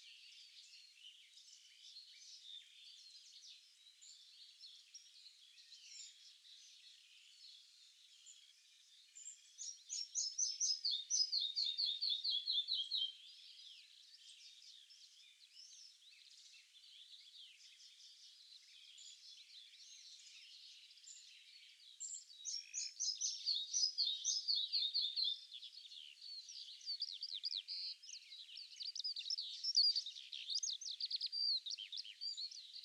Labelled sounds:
Red-breasted Flycatcher (Ficedula parva)
- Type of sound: song